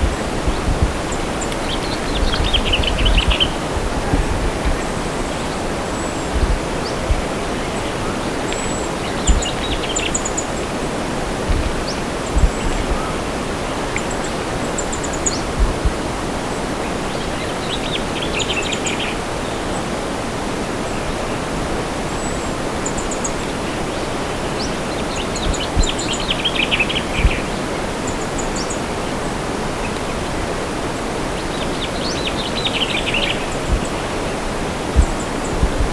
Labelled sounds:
European Robin (Erithacus rubecula)
- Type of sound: call
- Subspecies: superbus
- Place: La Caldera, Aguamansa (La Orotava), Tenerife, Canary Islands, Spain
- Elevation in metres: 1200
- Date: 2001-06-27